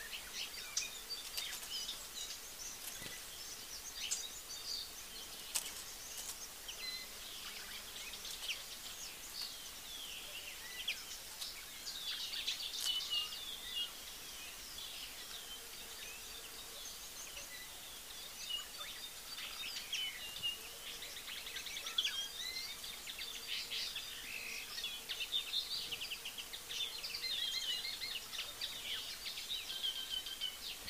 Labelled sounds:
Common Linnet (Linaria cannabina)